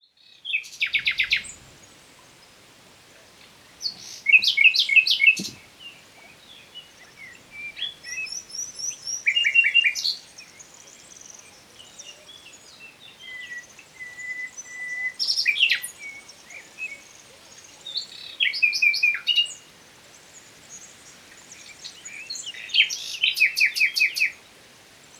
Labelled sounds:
Common Nightingale (Luscinia megarhynchos)
- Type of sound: song
- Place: Entroncamento da Ribeira da Assêca e Pego do Inferno, Tavira, Faro, Portugal
- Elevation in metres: 10
- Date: 2021-04-16 11:20